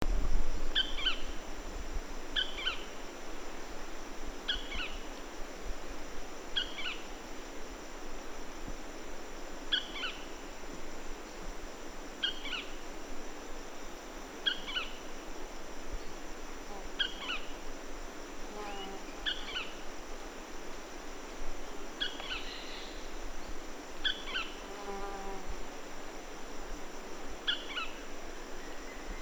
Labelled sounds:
Plain-crowned Spinetail (Synallaxis gujanensis)
- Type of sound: song
- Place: Ramal Seringal Cachoeira, Xapuri, Acre, Brazil
- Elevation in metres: 260
- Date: 2013-06-25 07:00